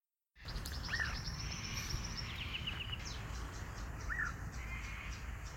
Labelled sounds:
Spotless Crake (Zapornia tabuensis)
- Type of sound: call
- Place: Wynnum West, Brisbane City, Queensland, Australia
- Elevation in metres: 10
- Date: 2017-11-12 09:00
- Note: Recorded a somewhat unusual bird call that has since been identified as a Spotless Crake